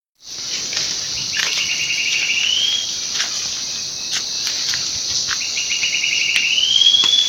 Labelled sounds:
Rufous-fronted Tailorbird (Orthotomus frontalis)
- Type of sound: call
- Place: Cabadbaran City, Agusan Del Norte, Caraga, Philippines
- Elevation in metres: 650
- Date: 2017-05-27 08:00
- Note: heard early morning in the forests of Cabadbaran Natural Park